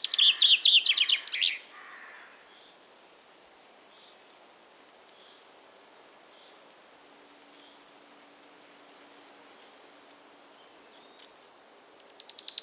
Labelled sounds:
Common Chaffinch (Fringilla coelebs)
- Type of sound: song